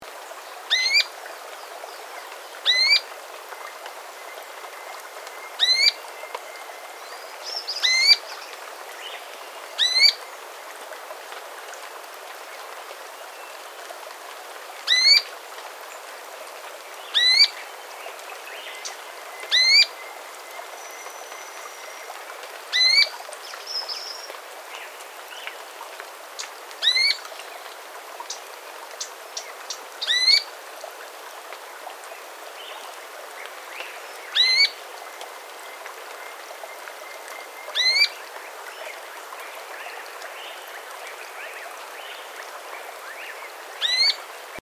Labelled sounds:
Rufous Spinetail (Synallaxis unirufa)
- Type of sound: song
- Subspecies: unirufa
- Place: Reserva Tapichalaca, Valladolid, Zamora-Chinchipe, Ecuador
- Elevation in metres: 2500
- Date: 2007-12-28 07:45